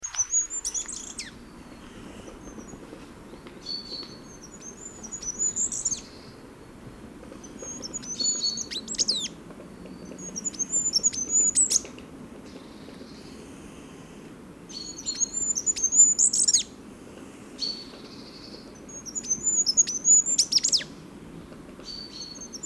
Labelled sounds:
Goldcrest (Regulus regulus)
- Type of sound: song
- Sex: male
- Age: adult
- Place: Rotlia Stange, County of Hedmark, Norway
- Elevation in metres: 150
- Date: 2021-03-22 12:10